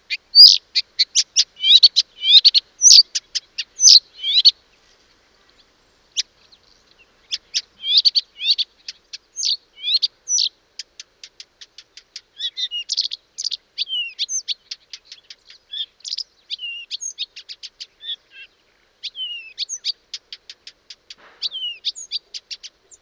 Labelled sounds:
Blyth's Reed Warbler (Acrocephalus dumetorum)
- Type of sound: song